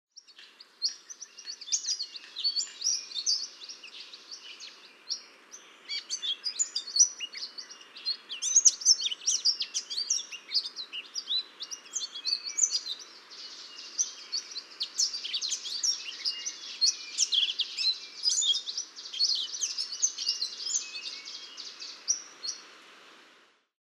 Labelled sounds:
White-tailed Crested Flycatcher (Elminia albonotata)
- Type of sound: song
- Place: Chowo forest, Nyika NP, Zambia
- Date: 2017-12-09 05:30